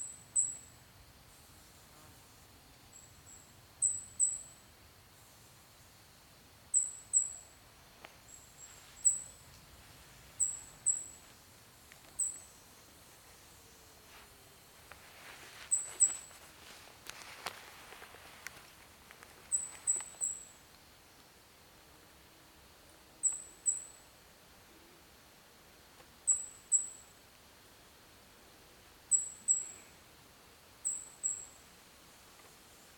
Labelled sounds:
Snowy-browed Flycatcher (Ficedula hyperythra)
- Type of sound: call